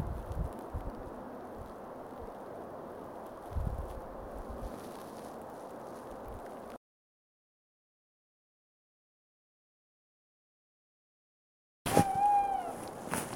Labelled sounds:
Tawny Owl (Strix aluco)
- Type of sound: song